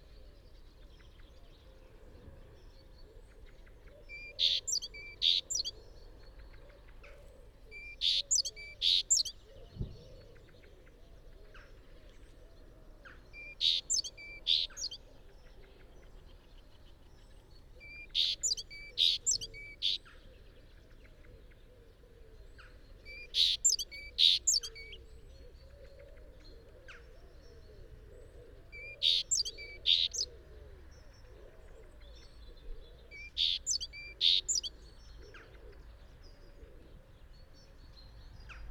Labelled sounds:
Great Tit (Parus major)
- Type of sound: call